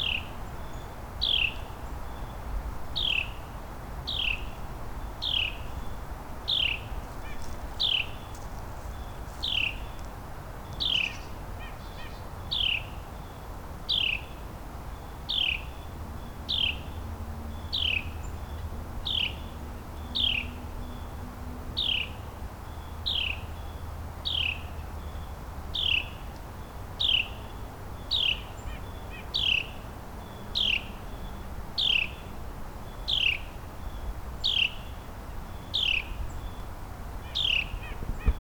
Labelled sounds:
Carolina Wren (Thryothorus ludovicianus)
- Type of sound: call